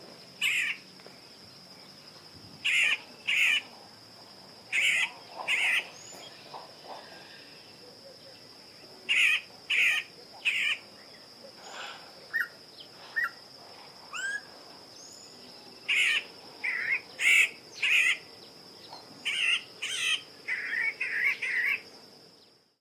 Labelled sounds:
Hildebrandt's Starling (Lamprotornis hildebrandti)
- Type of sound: call
- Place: Kibo Safari Camp, Kajiado County, Kenya
- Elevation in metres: 1200
- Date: 2017-10-21 07:40
- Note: Pair nesting at Lodge. Filtered to reduce background noise, and amplified using Audacity. iPhone 5S